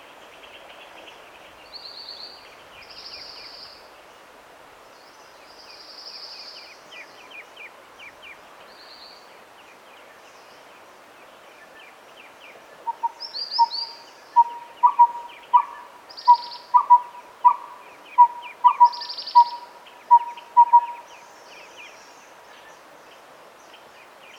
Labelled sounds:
Collared Owlet (Taenioptynx brodiei)
- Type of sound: song